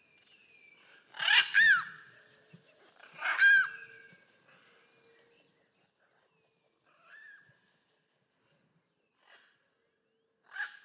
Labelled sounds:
Military Macaw (Ara militaris)
- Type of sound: call